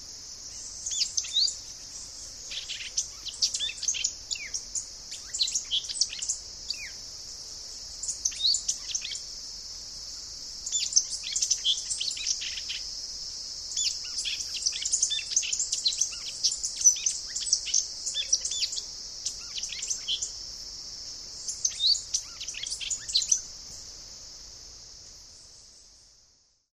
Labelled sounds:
Green-chinned Euphonia (Euphonia chalybea)
- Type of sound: song